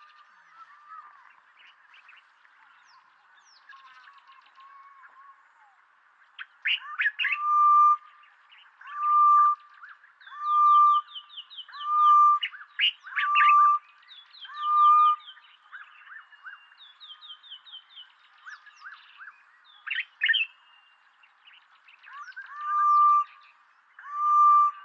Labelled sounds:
Grey-headed Bushshrike (Malaconotus blanchoti)
- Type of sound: song